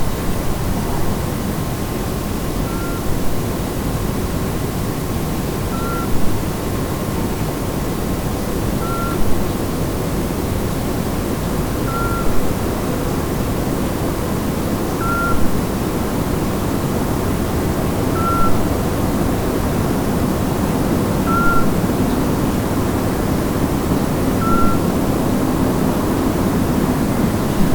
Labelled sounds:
Eurasian Scops Owl (Otus scops)
- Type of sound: call
- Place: Amersfoort, Amersfoort, Utrecht, Netherlands
- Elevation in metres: 10
- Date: 2019-05-24 01:40
- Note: Night recording in garden. Probably not a bird, but a toad (Alytes obstetricans), as owls like Glaucidium passerinum or Otus scops are extremely rare here. Edit...appears to be Otus Scops, according to reactions of many other birders